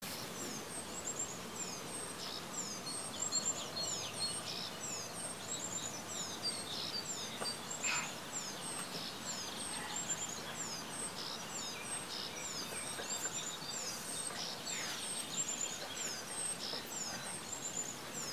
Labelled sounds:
Great Tit (Parus major)
- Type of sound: song
- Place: Avigliana (near Villaggio Primavera), Turin, Piedmont, Italy
- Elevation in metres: 550
- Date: 2014-04-05 10:00
- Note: 1- recording not modified, only amplified 2- probably on conifers in a private garden 3-4-5 no